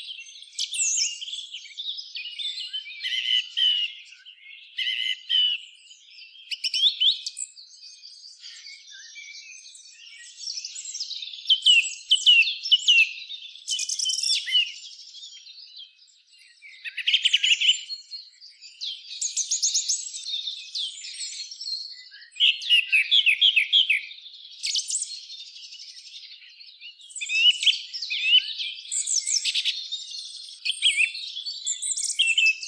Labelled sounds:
Song Thrush (Turdus philomelos)
- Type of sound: song